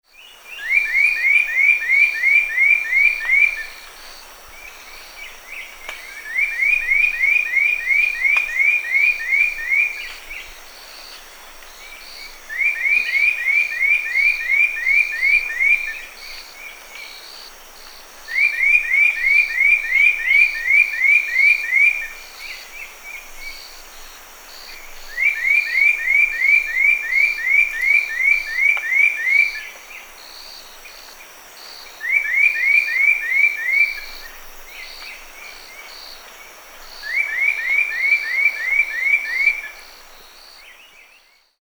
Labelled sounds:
Citron-bellied Attila (Attila citriniventris)
- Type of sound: canto
- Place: Ramal Novo Horizonte, Brazil
- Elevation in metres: 85
- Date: 2018-07-11 14:30